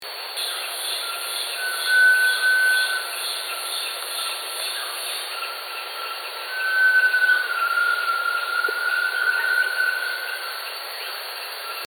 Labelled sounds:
Variegated Tinamou (Crypturellus variegatus)
- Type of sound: song
- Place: Yasuní Research Station, Parque Nacional Yasuní, Orellana, Ecuador
- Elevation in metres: 280
- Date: 2008-01-07 17:20
- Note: insect noise filtered out